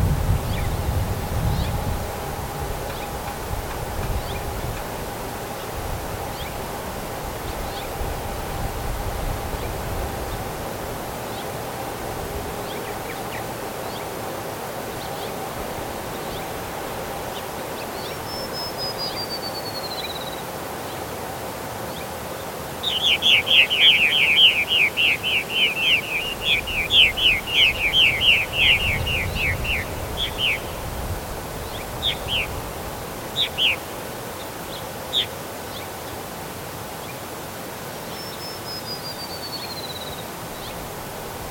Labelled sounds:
Purple Martin (Progne subis)
- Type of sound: song